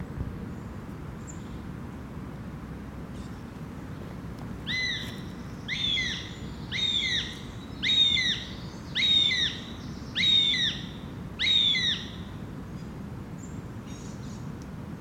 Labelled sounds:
Northern Goshawk (Accipiter gentilis)
- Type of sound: begging call, call
- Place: Berlin, Berlin, Germany
- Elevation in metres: 40
- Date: 2020-07-20 08:42